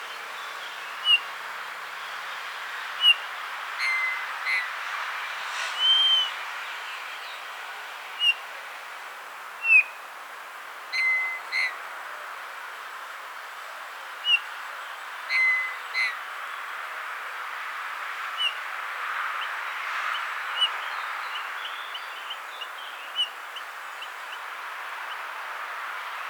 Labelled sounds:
Eurasian Bullfinch (Pyrrhula pyrrhula)
- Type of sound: flight call, song
- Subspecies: europaea
- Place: De Held, Groningen, Netherlands
- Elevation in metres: 0
- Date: 2022-05-10 18:30